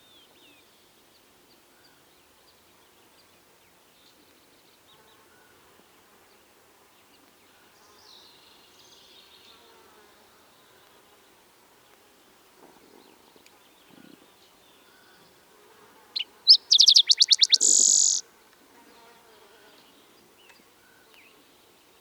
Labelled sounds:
Green-tailed Towhee (Pipilo chlorurus)
- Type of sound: song